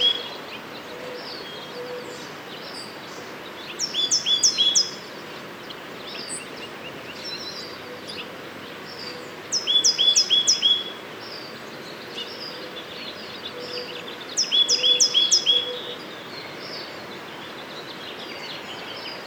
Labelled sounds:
Oak Titmouse (Baeolophus inornatus)